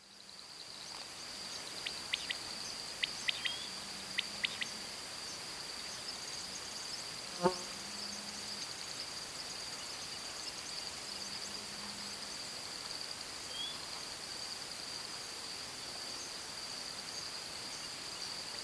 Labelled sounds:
Common Quail (Coturnix coturnix)
- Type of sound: song
- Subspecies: africana
- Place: Malealea area, Mafeteng, Lesotho
- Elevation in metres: 1800
- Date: 2014-02-23 06:30
- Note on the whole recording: Pretty high density of singing bids in the area